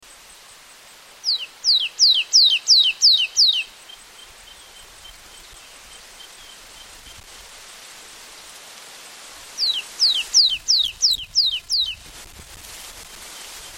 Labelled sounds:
Golden-breasted Bunting (Emberiza flaviventris)
- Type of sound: call
- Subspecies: princeps
- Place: Antenna Road, 20km before Rundu on B8, Namibia
- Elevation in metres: 1200
- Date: 2009-11-22 17:11